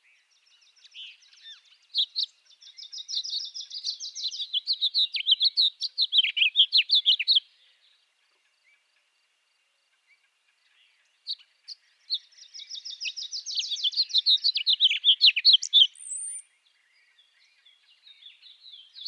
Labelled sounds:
House Finch (Haemorhous mexicanus)